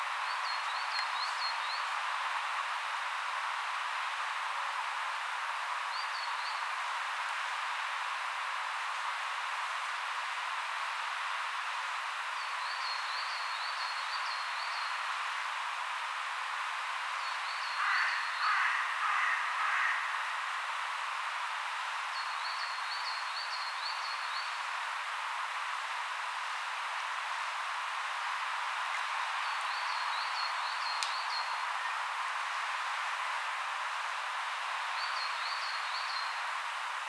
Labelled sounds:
Coal Tit (Periparus ater)
- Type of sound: call
- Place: Baikal Ringing Station, Tankhoy, Irkutsk, Russian Federation
- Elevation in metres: 440
- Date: 2018-05-24 17:22